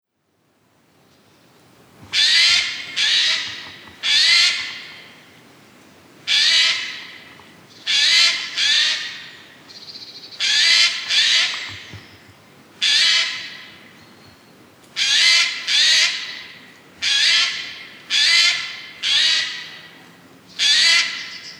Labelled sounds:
Eurasian Jay (Garrulus glandarius)
- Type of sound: alarm call
- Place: Naturpark Stromberg-Heuchelberg, Baden-Württemberg, Germany
- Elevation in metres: 300
- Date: 2014-09-27